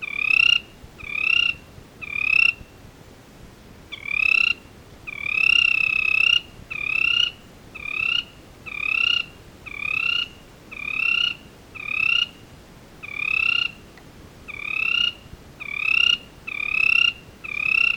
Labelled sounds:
Spillmann's Tapaculo (Scytalopus spillmanni)
- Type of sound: song